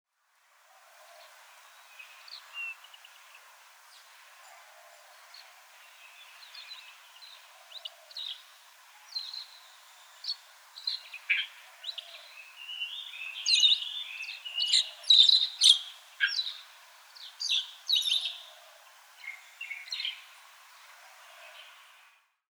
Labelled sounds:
Red-billed Starling (Spodiopsar sericeus)
- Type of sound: call, flight call
- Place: Tianlin Community, Shanghai, China
- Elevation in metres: 10
- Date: 2021-06-06 06:00